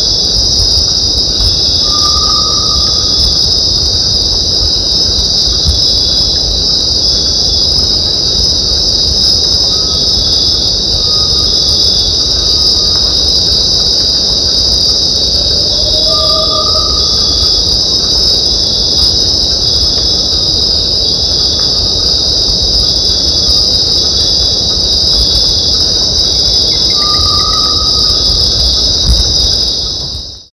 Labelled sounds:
Grey Tinamou (Tinamus tao)
- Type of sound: duet